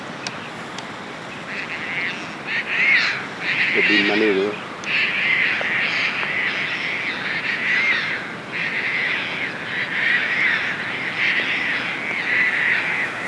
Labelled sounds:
Caspian Tern (Hydroprogne caspia)
- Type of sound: flight call
- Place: พื้นที่อนุรักษ์บ้านปากทะเล (near Tambon Pak Tale), Amphoe Ban Laem, Chang Wat Phetchaburi, Thailand
- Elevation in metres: 0
- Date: 2024-02-25 06:30